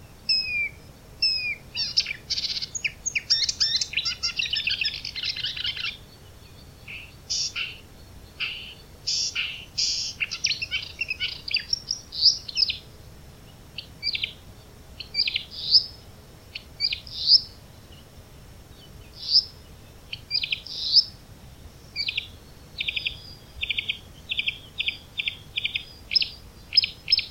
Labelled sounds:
Marsh Warbler (Acrocephalus palustris)
- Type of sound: song